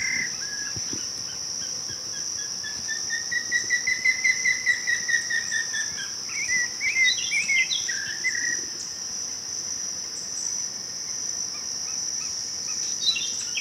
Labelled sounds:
Cocoa Woodcreeper (Xiphorhynchus susurrans)
- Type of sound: song